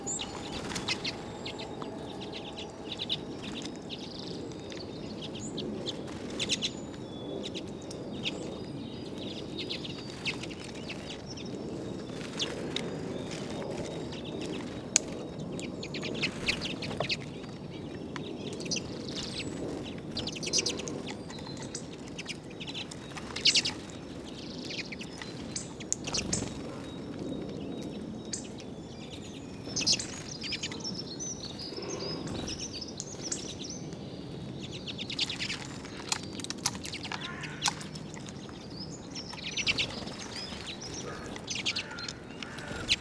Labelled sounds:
Common Redpoll (Acanthis flammea)
- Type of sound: alarm call, call, flight call, song
- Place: Marly-le-Roi, Yvelines, Île-de-France, France
- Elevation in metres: 130
- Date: 2018-03-17 09:00